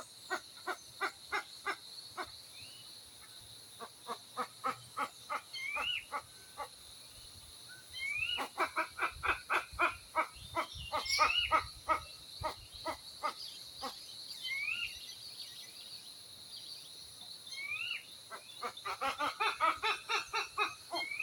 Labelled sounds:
Boat-billed Heron (Cochlearius cochlearius)
- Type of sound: song